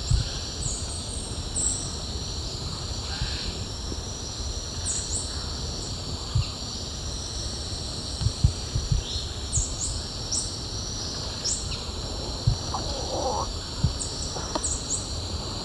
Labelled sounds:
Yellow-shouldered Grosbeak (Parkerthraustes humeralis)
- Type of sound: call